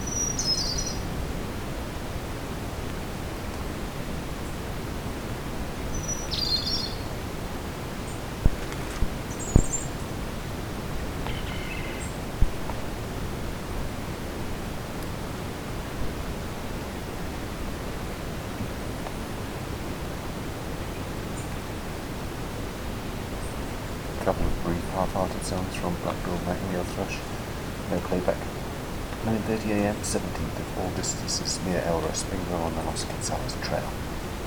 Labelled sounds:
Black-billed Nightingale-Thrush (Catharus gracilirostris)
- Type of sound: song